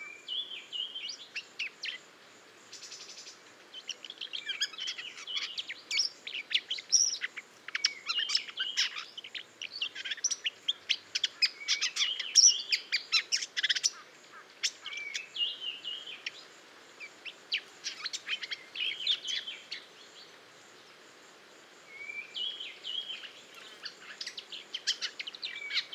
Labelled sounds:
Marsh Warbler (Acrocephalus palustris)
- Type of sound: subsong